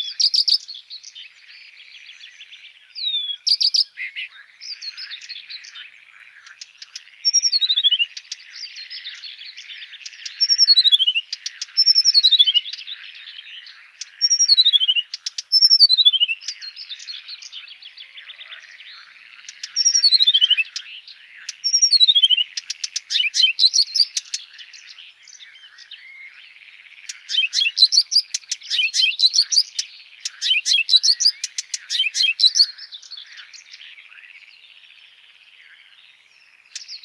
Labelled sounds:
Blyth's Reed Warbler (Acrocephalus dumetorum)